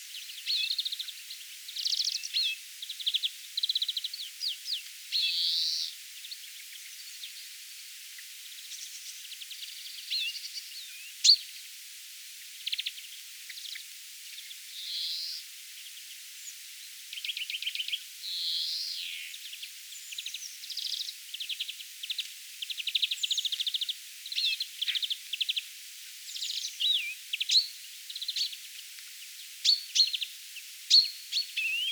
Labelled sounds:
European Greenfinch (Chloris chloris)
- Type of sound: alarm call, call, flight call, song
- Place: Malzéville, Meurthe-et-Moselle, Grand Est, France
- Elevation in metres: 380
- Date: 2017-01-15 09:00